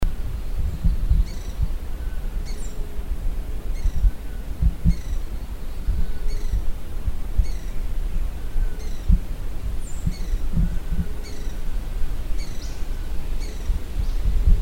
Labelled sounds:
Brazilian Ruby (Clytolaema rubricauda)
- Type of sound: song
- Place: Serra do Lopo, Extrema, Minas Gerais State, Brazil
- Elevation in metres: 1600
- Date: 2011-01-27 10:30
- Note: FNJV 30206